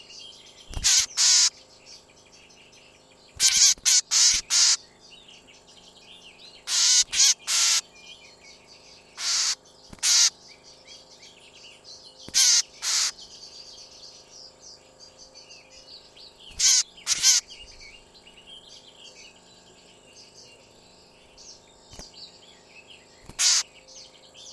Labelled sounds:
Blyth's Reed Warbler (Acrocephalus dumetorum)
- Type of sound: alarm call
- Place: Batumi, Adjara, Georgia
- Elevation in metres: 200
- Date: 2015-08-13 10:00